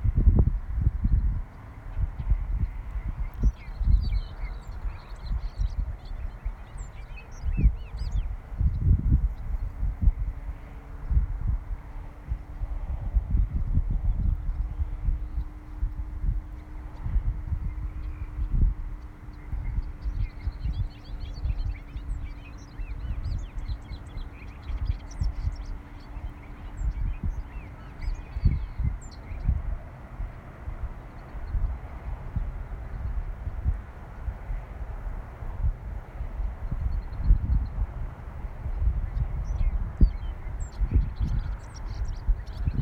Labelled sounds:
Bobolink (Dolichonyx oryzivorus)
- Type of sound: song